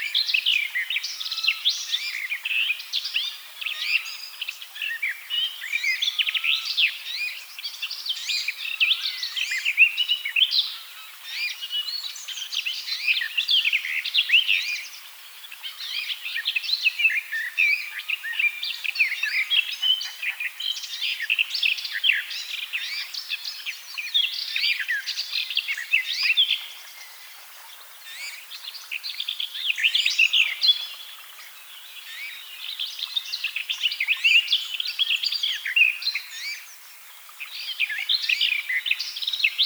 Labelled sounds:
Garden Warbler (Sylvia borin)
- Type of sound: song